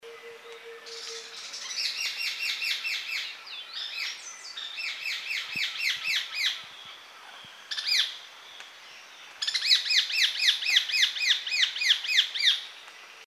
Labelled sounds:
White-collared Foliage-gleaner (Anabazenops fuscus)
- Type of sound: alarm call
- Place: Itatiaia National Park - Donati Hotel, Brazil
- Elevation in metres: 950
- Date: 2010-10-24 07:20